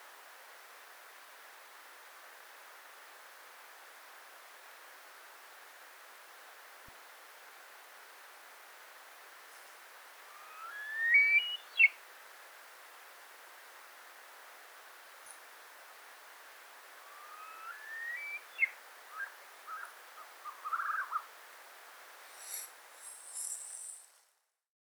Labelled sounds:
Caucasian Snowcock (Tetraogallus caucasicus)
- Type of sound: call
- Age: adult
- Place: Tetnudi, Samegrelo-Zemo Svaneti, Georgia
- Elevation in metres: 3100
- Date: 2021-09-27 08:00